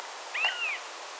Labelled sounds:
Siberian Jay (Perisoreus infaustus)
- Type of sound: call
- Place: Baikal Ringing Station, Tankhoy, Irkutsk, Russian Federation
- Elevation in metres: 440
- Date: 2018-06-09 09:01